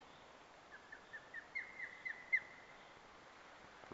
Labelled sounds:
Western Osprey (Pandion haliaetus)
- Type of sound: alarm call, flight call
- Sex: female
- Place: Medvedevskiy rayon, Mari El Republic, Russian Federation
- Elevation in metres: 80
- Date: 2013-05-20 13:30